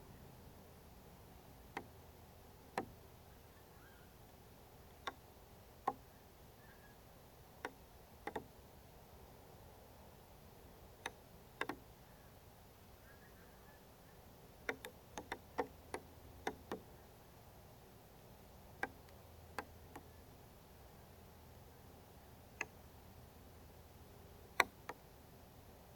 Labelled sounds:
Pink-footed Goose (Anser brachyrhynchus)
- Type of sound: nocturnal flight call